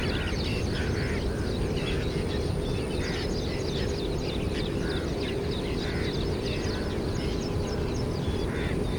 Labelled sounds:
Whiskered Tern (Chlidonias hybrida)
- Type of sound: call, flight call
- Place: Mumbai, Mumbai Suburban, Maharashtra, India
- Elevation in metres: 0
- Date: 2013-05-29 07:30